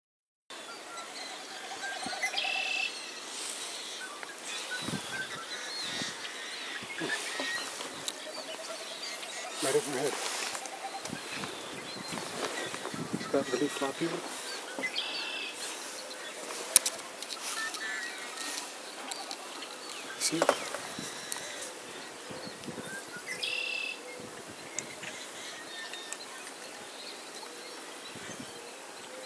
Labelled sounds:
Wilson's Snipe (Gallinago delicata)
- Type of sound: winnow
- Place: Delta Marsh, Canada
- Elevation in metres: 240
- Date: 2021-05-15 20:30